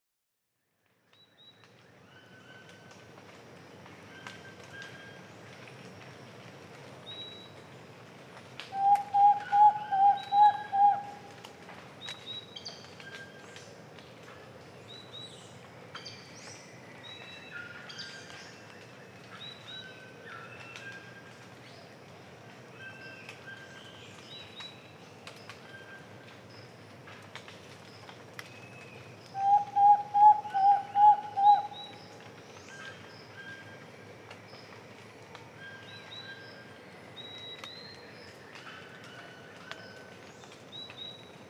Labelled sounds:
Snethlage's Antpitta (Hylopezus paraensis)
- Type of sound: song
- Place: Serra dos Carajás. Rio Parauapebas, Brazil
- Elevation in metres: 160
- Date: 2015-07-15 09:00